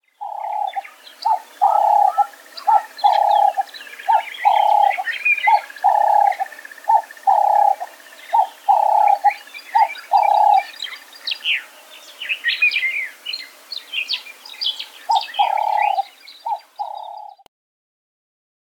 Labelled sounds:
Ring-necked Dove (Streptopelia capicola)
- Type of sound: call
- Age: adult
- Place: Ditsobotla Local Municipality (near Dupperspos), Southern DC, North West, South Africa
- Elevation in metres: 1400
- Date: 2021-10-23 06:30
- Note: Calling from area of scattered thorn trees. Wind noise reduced